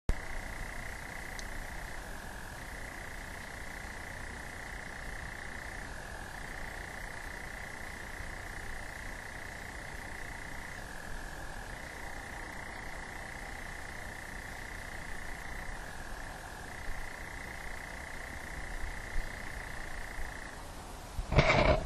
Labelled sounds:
European Nightjar (Caprimulgus europaeus)
- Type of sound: song
- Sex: male
- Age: adult
- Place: Nyköping-Sjösa, Sweden
- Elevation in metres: 25
- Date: 2022-06-16 23:45